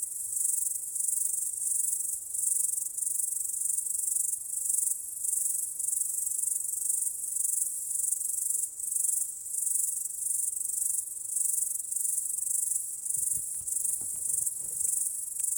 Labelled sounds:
Calabrian Green Bush-cricket (Tettigonia silana)
- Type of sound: calling song